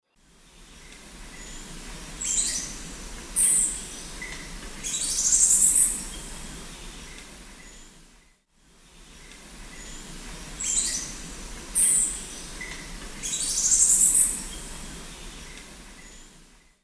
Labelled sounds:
Violet-tailed Sylph (Aglaiocercus coelestis)
- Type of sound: call
- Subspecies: coelestis
- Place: Esmeraldas: San Vicente Alto, Cordillera de Lachas, Cotacachi-Cayapas Ecological Reserve, Ecuador
- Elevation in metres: 1700